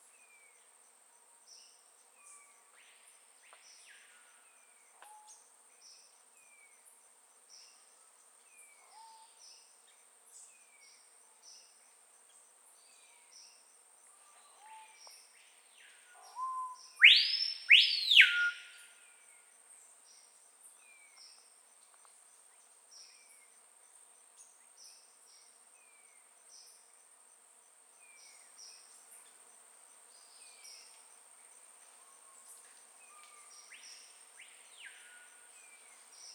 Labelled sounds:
Screaming Piha (Lipaugus vociferans)
- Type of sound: song